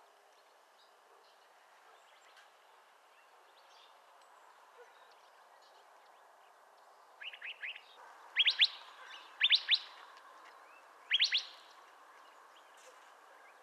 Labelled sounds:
Curve-billed Thrasher (Toxostoma curvirostre)